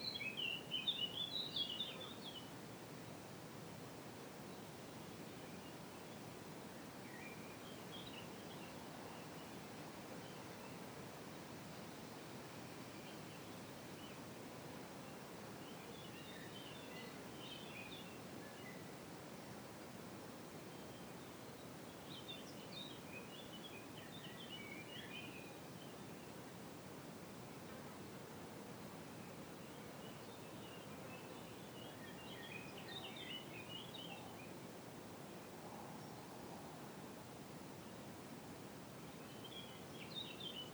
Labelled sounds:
Eurasian Blackcap (Sylvia atricapilla)